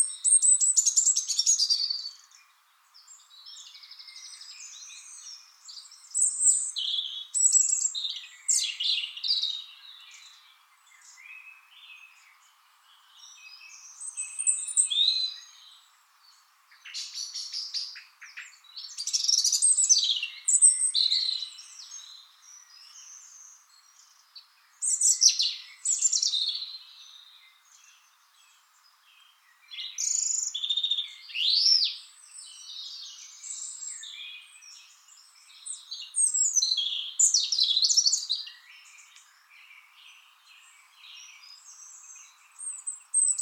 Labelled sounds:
European Robin (Erithacus rubecula)